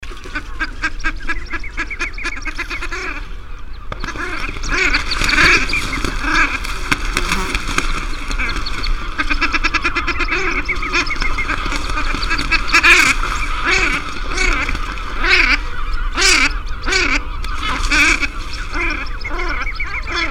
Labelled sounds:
Common Shelduck (Tadorna tadorna)
- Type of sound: alarm call, call
- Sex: female, male
- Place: Suffolk Coastal District (near Gedgrave), Suffolk, England, United Kingdom
- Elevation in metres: 0
- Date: 2009-06-14 20:12
- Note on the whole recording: Shelduck dispute soundscape on Belpers Lagoon RSPB Havergate Island ... parabolic ... not fitered